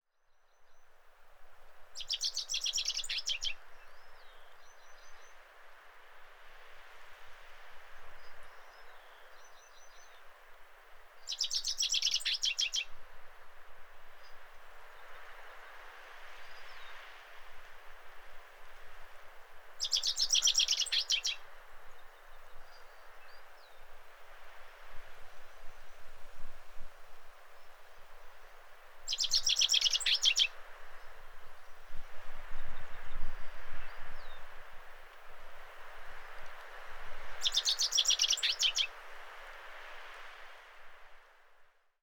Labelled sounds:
Rufous-crowned Sparrow (Aimophila ruficeps)
- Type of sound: song
- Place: Lost Maples SNA, Bandera County, Texas, United States
- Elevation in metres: 562
- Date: 2008-05-31 19:01
- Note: A windy day in the canyon country